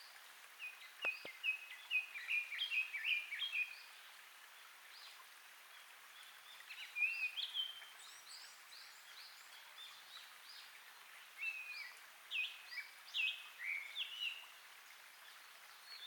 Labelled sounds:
Japanese Thrush (Turdus cardis)
- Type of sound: song
- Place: Karuizawa, Kitasaku District, Nagano, Japan
- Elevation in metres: 1000
- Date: 2023-05-31 14:38